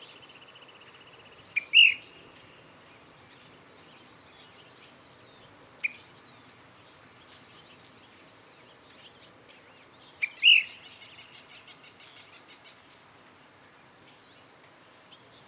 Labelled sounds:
Ash-throated Flycatcher (Myiarchus cinerascens)
- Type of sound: call